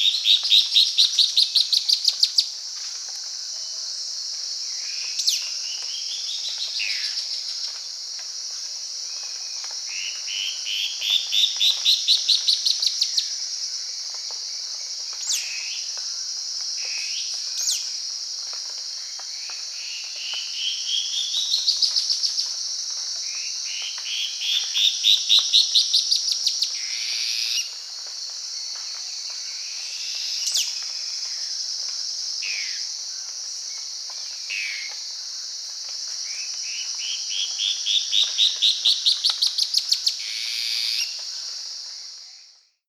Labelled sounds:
Dusky-throated Antshrike (Thamnomanes ardesiacus)